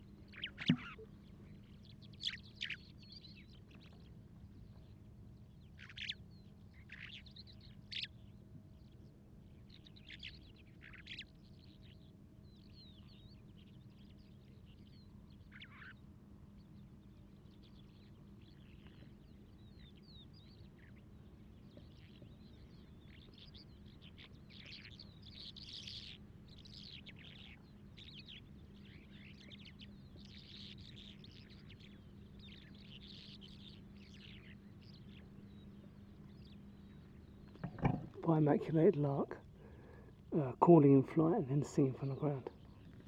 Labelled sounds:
Bimaculated Lark (Melanocorypha bimaculata)
- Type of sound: flight call, song
- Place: Dubai, United Arab Emirates
- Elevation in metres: 100
- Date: 2023-10-25 08:30